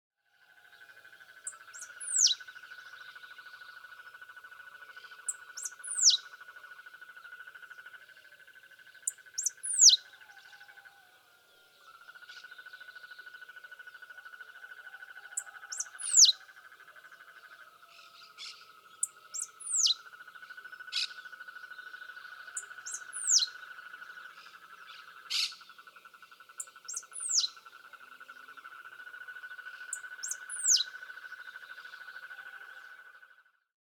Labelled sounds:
Pampa Finch (Embernagra platensis)
- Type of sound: song
- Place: Miramar east side, Córdoba, Argentina
- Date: 2013-10-27 06:00